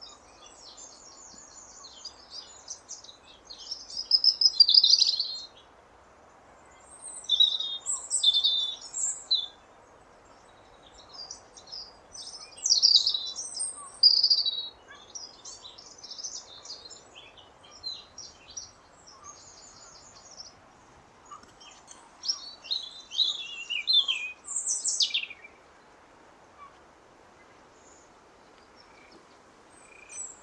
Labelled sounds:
European Robin (Erithacus rubecula)
- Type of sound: song